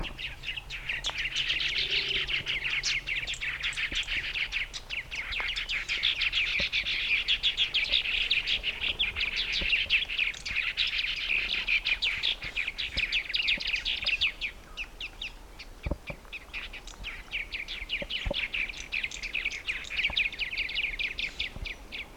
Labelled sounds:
Green-capped Eremomela (Eremomela scotops)
- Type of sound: call, song
- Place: Kruger NP, South Africa
- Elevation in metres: 280
- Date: 2014-04-09 16:00
- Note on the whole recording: Small group in response to playback